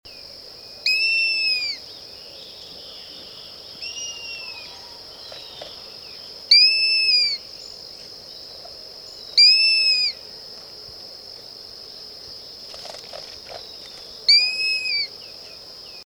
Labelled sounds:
Rusty-margined Flycatcher (Myiozetetes cayanensis)
- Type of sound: call
- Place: Predio San Miguel - Elías, Huila, Colombia
- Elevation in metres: 1300
- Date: 2022-01-08 06:00